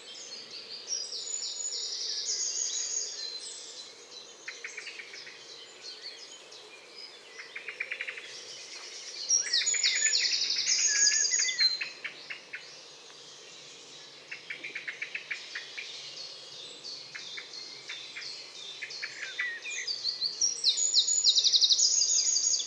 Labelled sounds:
Song Thrush (Turdus philomelos)